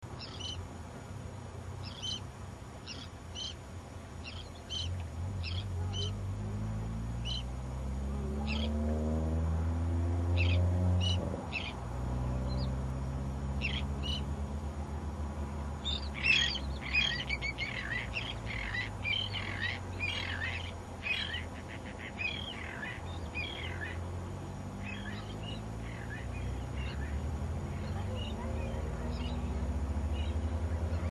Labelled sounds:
Royal Tern (Thalasseus maximus)
- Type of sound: flight call
- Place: Laguna Jose Ignacio, Uruguay
- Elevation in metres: 00
- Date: 2009-02-20 17:35